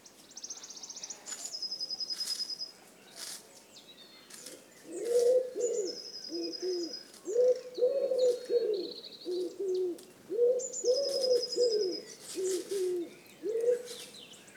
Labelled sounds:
Common Wood Pigeon (Columba palumbus)
- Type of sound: song